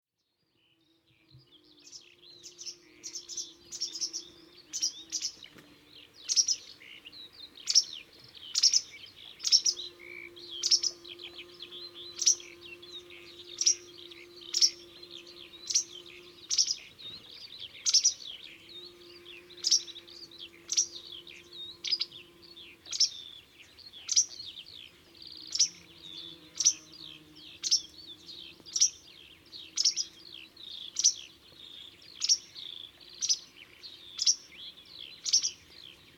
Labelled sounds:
White Wagtail (Motacilla alba)
- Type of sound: call
- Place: Vehmaa, Vakka-Suomi, Finland
- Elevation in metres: 30
- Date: 2007-07-03 06:00